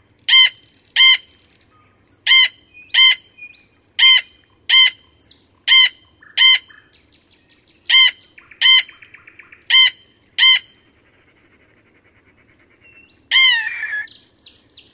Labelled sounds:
Corn Crake (Crex crex)